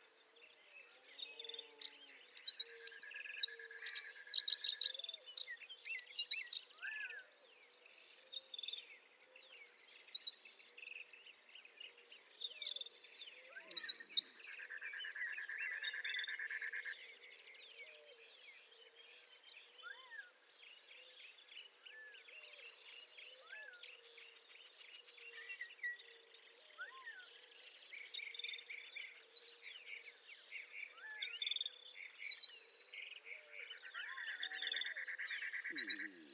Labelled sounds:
Botteri's Sparrow (Peucaea botterii)
- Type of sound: song